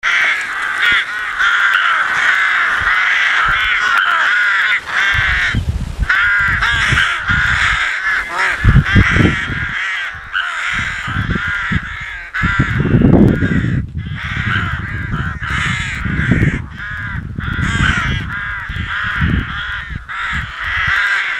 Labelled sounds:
Rook (Corvus frugilegus)
- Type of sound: Voices of birds in the colony., alarm call, flight call
- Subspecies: pastinator
- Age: adult, juvenile
- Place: Zharma District, East Kazakhstan Province, Kazakhstan
- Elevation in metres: 600
- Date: 2009-04-21 11:00
- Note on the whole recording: Record is not edited. Voices of birds in the colony